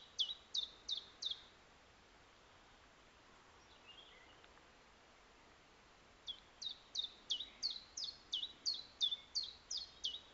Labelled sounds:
Common Chiffchaff (Phylloscopus collybita)
- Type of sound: song